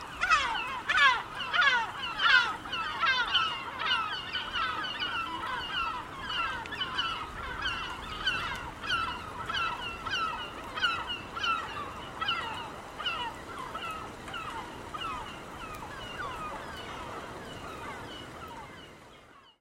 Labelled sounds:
Lesser Black-backed Gull (Larus fuscus)
- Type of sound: flight call, contact
- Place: Estuário do Âncora, Caminha, Viana do Castelo, Portugal
- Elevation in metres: 0
- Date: 2023-10-15 09:33